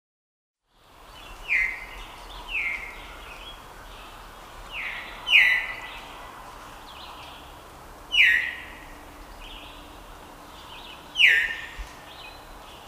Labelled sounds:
Veery (Catharus fuscescens)
- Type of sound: call
- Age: adult
- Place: Ipperwash Dunes NCC, Lambton County, Ontario, Canada
- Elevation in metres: 190
- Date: 2020-06-29 06:24
- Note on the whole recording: Birds seen changing perches immediately after calling